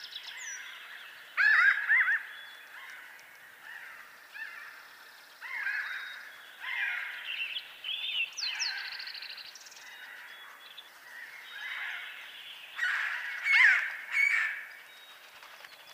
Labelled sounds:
Pinyon Jay (Gymnorhinus cyanocephalus)